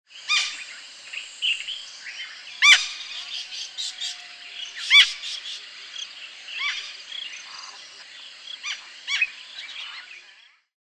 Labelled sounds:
Giant Kingfisher (Megaceryle maxima)
- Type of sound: call
- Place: Shakawe River Lodge area, Botswana
- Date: 2016-11-20 5:30